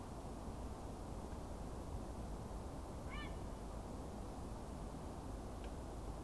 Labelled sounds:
Grey Heron (Ardea cinerea)
- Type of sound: nocturnal flight call
- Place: Great Britain (near Huddersfield), West Yorkshire, England, United Kingdom
- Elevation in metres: 150
- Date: 2024-04-08 01:36